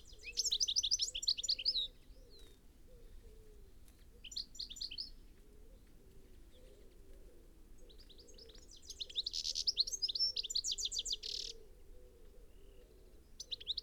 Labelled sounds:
European Goldfinch (Carduelis carduelis)
- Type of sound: song